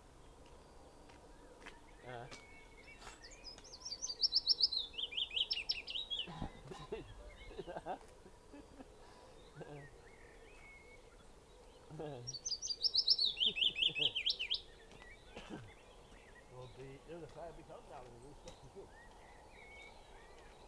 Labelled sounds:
Willow Warbler (Phylloscopus trochilus)
- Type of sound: song